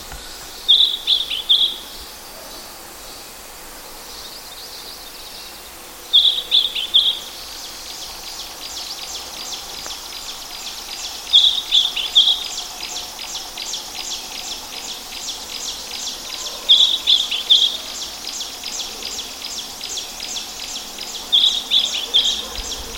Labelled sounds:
Himalayan Bluetail (Tarsiger rufilatus)
- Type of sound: song
- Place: Baxi Forest, Sichuan Sheng, China
- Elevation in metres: 3000
- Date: 2015-06-01 10:00